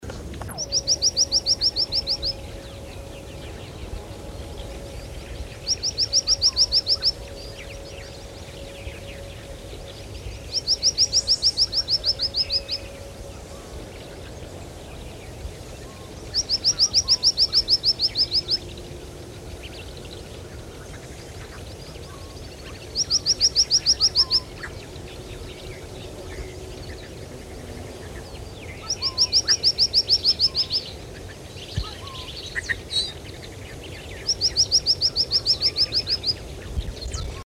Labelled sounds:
White-browed Gnatcatcher (Polioptila bilineata)
- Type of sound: song
- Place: Guayas: 3 km E Pacoa Beach, Ecuador
- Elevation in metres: 10
- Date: 2003-02-16